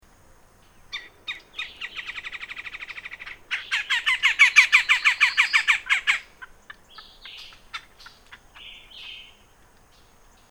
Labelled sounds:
Red-bellied Woodpecker (Melanerpes carolinus)
- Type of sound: call
- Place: National Key Deer Refuge, Big Pine Key, Monroe Co., Florida, United States
- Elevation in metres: 1
- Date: 2012-05-16 17:00
- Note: natural vocalization; fast rattle calls from an off focus bird, slower rattle from an on focus male, and a few quiet wickas from the same male